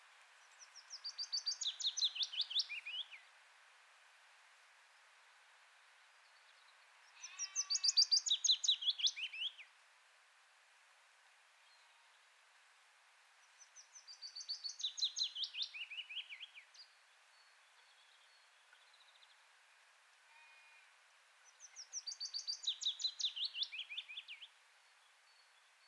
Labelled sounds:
Willow Warbler (Phylloscopus trochilus)
- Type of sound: song
- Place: Underhill Farm, Peak National Park, Staffordshire, England, United Kingdom
- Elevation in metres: 340
- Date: 2018-05-10 10:00